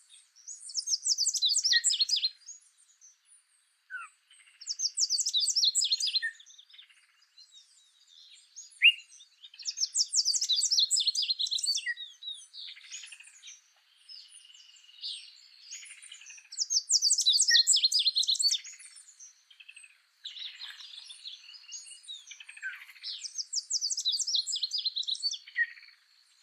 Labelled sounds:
Yellow-bellied Seedeater (Sporophila nigricollis)
- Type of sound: song
- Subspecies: olivacea
- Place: Pichincha: Mindo 1275 m, Ecuador
- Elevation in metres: 1300
- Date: 2023-03-31 06:00